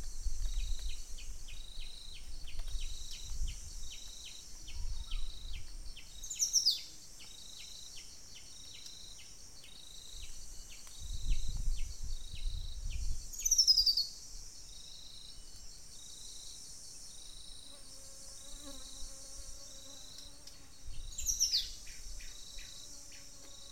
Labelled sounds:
Blue-throated Brown Sunbird (Cyanomitra cyanolaema)
- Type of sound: song